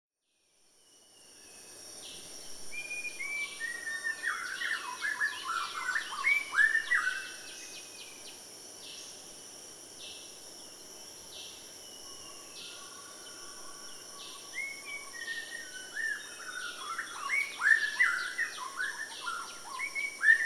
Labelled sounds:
White-crowned Shama (Copsychus stricklandii)
- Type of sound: song
- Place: Maliau Basin forest, Sabah, Malaysia
- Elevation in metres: 380
- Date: 2019-06-26 07:00